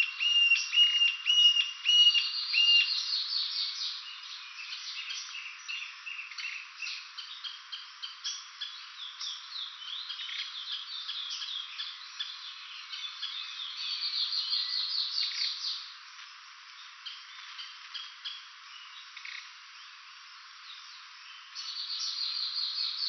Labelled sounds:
Bluish-fronted Jacamar (Galbula cyanescens)
- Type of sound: song